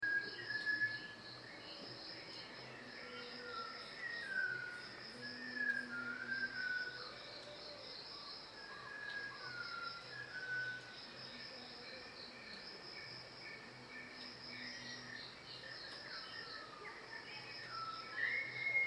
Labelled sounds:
Malabar Whistling Thrush (Myophonus horsfieldii)
- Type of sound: song
- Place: Palar, Idukki, Kerala, India
- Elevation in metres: 1000
- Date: 2017-09-14 09:00
- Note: Spotted by the side of a rocky stream in a farmland at Palar, Western Ghats. Blackish with shiny blue forehead and wing feathers. Legs and bill are black